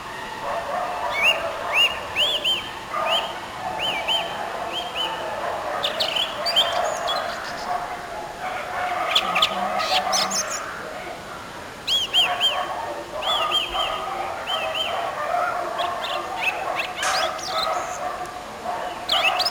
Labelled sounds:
Song Thrush (Turdus philomelos)
- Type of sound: song